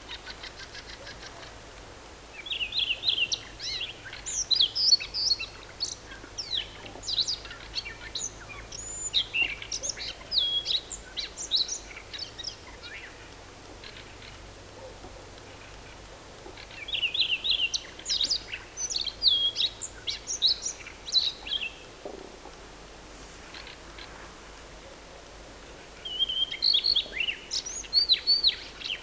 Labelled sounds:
Siberian Rubythroat (Calliope calliope)
- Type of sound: song